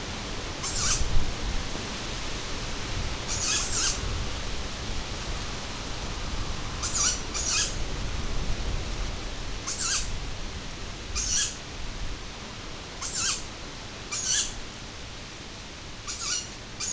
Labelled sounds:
Tawny Owl (Strix aluco)
- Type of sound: begging call